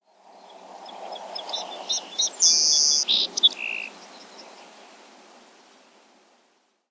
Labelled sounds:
Song Sparrow (Melospiza melodia)
- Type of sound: song
- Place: Pescadero State Beach, San Mateo County, California, United States
- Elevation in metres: 0
- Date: 1995-06-01
- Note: These recordings from 1993 and 1995 were my first recordings. I was using a 12 inch wooden salad bowl as a parabola with a clip on microphone using a AIWA stereo recorder/player. I recently found the cassettes in the garage. Date uncertain: spring 95